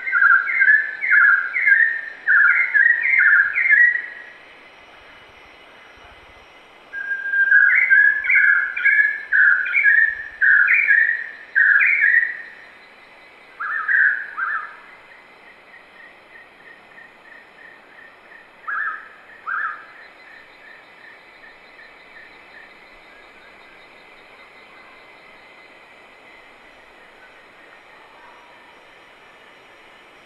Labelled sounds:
Green-legged Partridge (Tropicoperdix chloropus)
- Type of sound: song